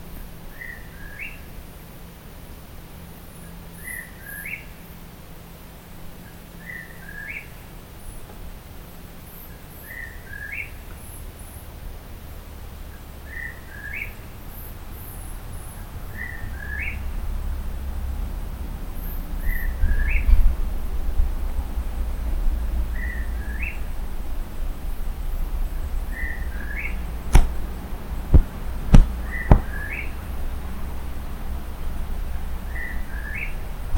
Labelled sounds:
Dusky Nightjar (Antrostomus saturatus)
- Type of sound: song
- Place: Savegre Valley, Costa Rica
- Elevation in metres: 2500
- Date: 2022-04-07 20:00